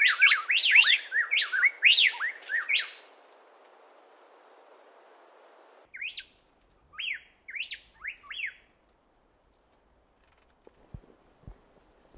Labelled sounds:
Plain-tailed Wren (Pheugopedius euophrys)
- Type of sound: duet